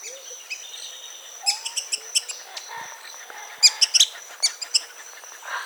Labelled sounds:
Black-bellied Whistling Duck (Dendrocygna autumnalis)
- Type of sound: flight call
- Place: Mana Dulce, Cundinamarca, Colombia
- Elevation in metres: 380
- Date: 2020-03-28 08:00